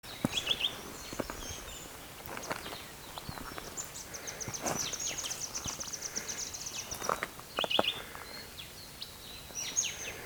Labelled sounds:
Velvet-fronted Nuthatch (Sitta frontalis)
- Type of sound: call
- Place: Tatkon, Yamethin, Naypyidaw Union Territory, Myanmar
- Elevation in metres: 440
- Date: 2015-10-28 09:00